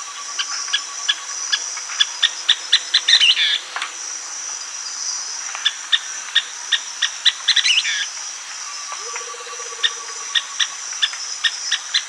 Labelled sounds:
Grey-capped Flycatcher (Myiozetetes granadensis)